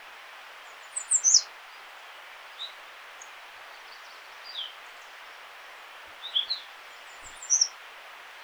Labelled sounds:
American Redstart (Setophaga ruticilla)
- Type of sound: song
- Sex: male
- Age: adult
- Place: Zionville, Watauga County, North Carolina, United States
- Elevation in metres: 1200
- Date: 2023-04-30 13:00